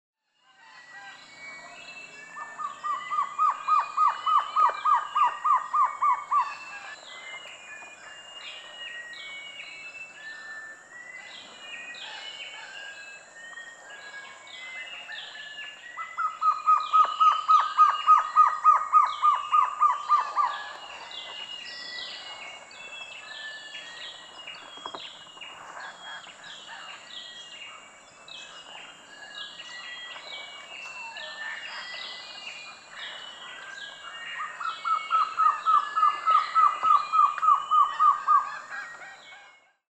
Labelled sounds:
Diard's Trogon (Harpactes diardii)
- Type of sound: song
- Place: Lower Kinabatangan River, Sabah, Borneo, Malaysia
- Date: 2017-02-12 08:30